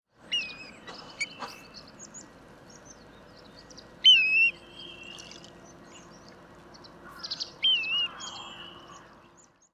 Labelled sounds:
Grey Plover (Pluvialis squatarola)
- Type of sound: flight call
- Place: Åheden, Umeå Municipality, Västerbottens län, Sweden
- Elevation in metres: 0
- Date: 2020-09-29 08:30